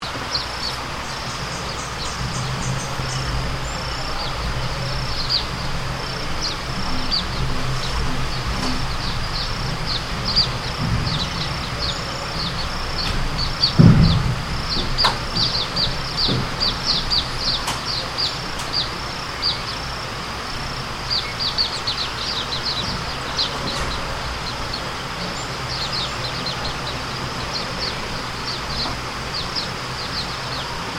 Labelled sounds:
Capped White-eye (Zosterops fuscicapilla)
- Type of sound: call
- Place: Tembagapura, Freeport, Papua, Indonesia
- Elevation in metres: 1900
- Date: 2000-07-30 11:25